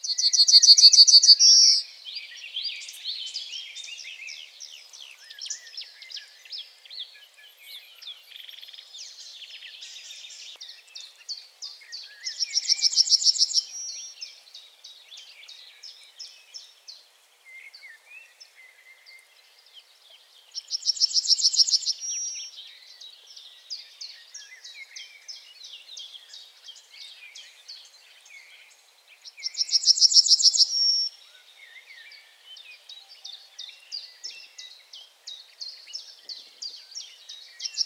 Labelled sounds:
Yellowhammer (Emberiza citrinella)